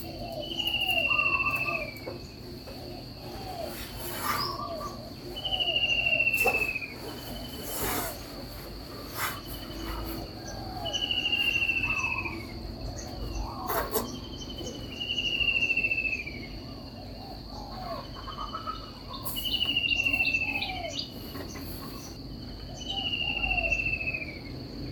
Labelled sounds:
White-throated Kingfisher (Halcyon smyrnensis)
- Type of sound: song
- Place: Lampang, Mueang Lampang District, Lampang, Thailand
- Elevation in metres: 240
- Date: 2022-04-24 18:30